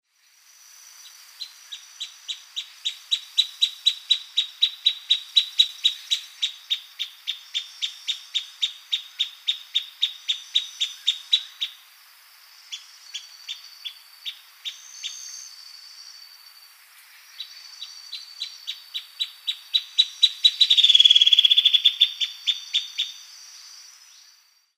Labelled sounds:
Lesser Woodcreeper (Xiphorhynchus fuscus)
- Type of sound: song
- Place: Reserva Itabo, Alto Parana, Paraguay
- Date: 2000-09-05